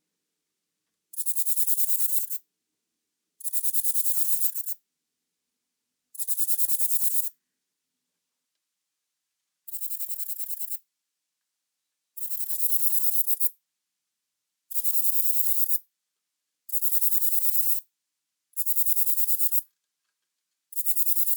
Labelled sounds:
Catalan Saddle Bush-cricket (Sorapagus catalaunicus)